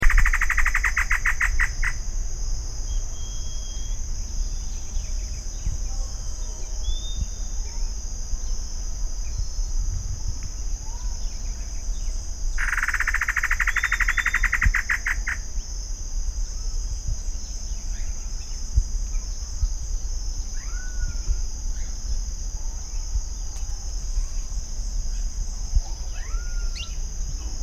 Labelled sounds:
Great Antshrike (Taraba major)
- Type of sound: call
- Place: Belo Oriente, Belo Oriente, Minas Gerais, Brazil
- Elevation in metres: 260
- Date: 2015-05-29 15:00